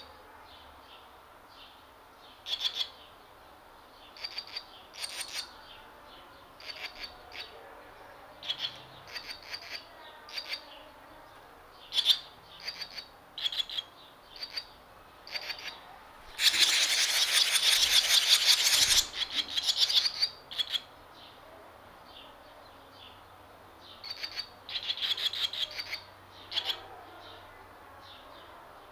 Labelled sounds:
Barn Swallow (Hirundo rustica)
- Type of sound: begging call